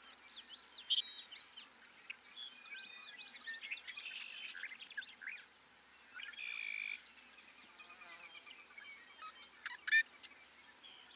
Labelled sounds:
Savannah Sparrow (Passerculus sandwichensis)
- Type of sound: song